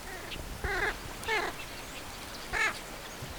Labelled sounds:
Squacco Heron (Ardeola ralloides)
- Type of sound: call
- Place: Kilombero river (sailing on the river), near Ifakara bridge, Ulanga, Morogoro Region, Tanzania
- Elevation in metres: 245
- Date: 2019-06-29 10:53